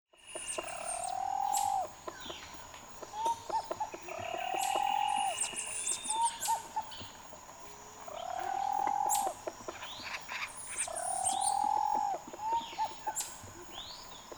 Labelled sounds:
Dusky Pigeon (Patagioenas goodsoni)
- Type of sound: call, song
- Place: Humedal del Yalare, Esmeraldas, Ecuador
- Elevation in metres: 30
- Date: 2012-02-24 13:40
- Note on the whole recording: Two birds sitting together in cecropia. C. guayaquilensis tapping in background